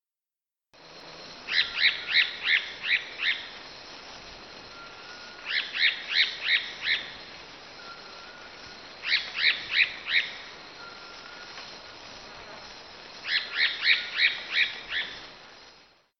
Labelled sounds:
White-necked Thrush (Turdus albicollis)
- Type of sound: call
- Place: BDFFP, Amazonas state, Brazil
- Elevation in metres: 110